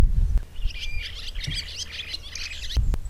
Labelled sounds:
Narrow-billed Woodcreeper (Lepidocolaptes angustirostris)
- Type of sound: song
- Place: Lixão de Firminópolis, State of Goiás, Brazil
- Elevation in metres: 700
- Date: 2024-02-12 9:08